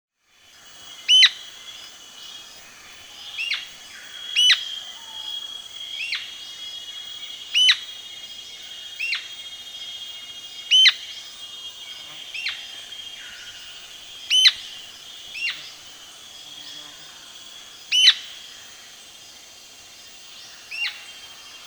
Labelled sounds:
Amazonian Royal Flycatcher (Onychorhynchus coronatus)
- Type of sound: call
- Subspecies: castelnaui
- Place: Brazil Cristalino Jungle Lodge, MT, Brazil
- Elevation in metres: 200
- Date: 2011-09-01 10:20